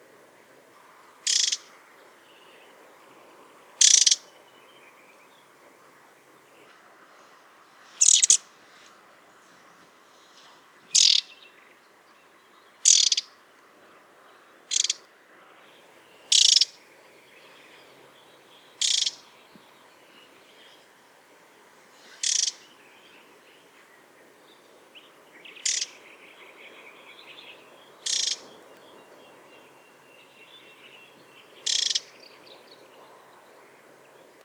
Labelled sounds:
Moltoni's Warbler (Curruca subalpina)
- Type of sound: call
- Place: Le Grau du Roi, France
- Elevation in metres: 0
- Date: 2018-04-22 08:00